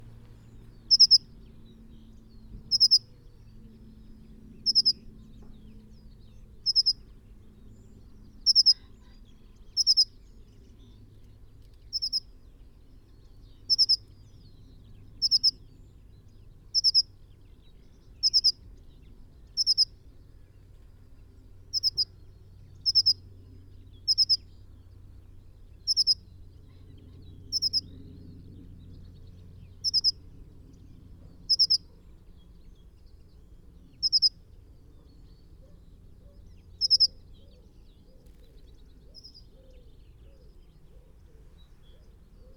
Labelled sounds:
Dunnock (Prunella modularis)
- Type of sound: call
- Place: Ryedale District (near West Lutton), North Yorkshire, England, United Kingdom
- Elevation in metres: 90
- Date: 2017-03-31 07:32